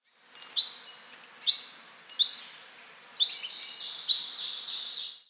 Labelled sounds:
Brown Gerygone (Gerygone mouki)
- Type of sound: song
- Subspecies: richmondi
- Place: Werrikimbe National Park, Australia
- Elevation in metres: 1100
- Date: 2016-07-18 07:30